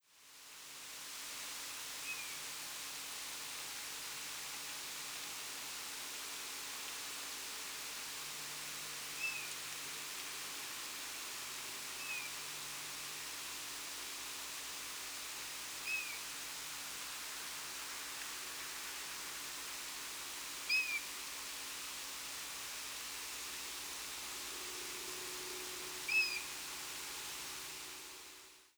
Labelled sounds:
European Golden Plover (Pluvialis apricaria)
- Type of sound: nocturnal flight call
- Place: Kindagatan 12, Kisa, Kinda Municipality, Östergötlands län, Sweden
- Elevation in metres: 140
- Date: 2023-08-19 00:00